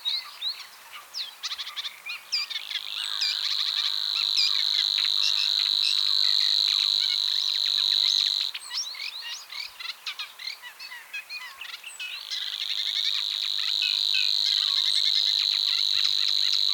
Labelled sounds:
Savi's Warbler (Locustella luscinioides)
- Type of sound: song